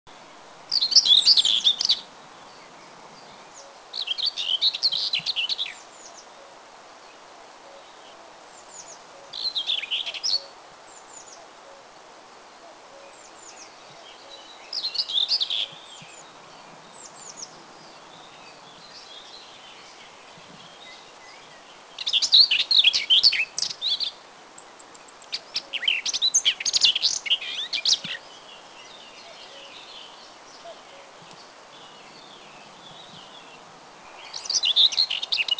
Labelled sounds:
Common Whitethroat (Sylvia communis)
- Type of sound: song
- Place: Viersel, Antwerp, Flanders, Belgium
- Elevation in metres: 10
- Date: 2010-05-15 08:00